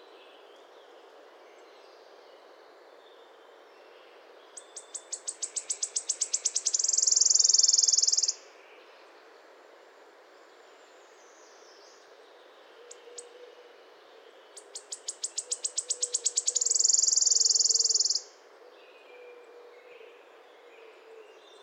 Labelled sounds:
Wood Warbler (Phylloscopus sibilatrix)
- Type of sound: song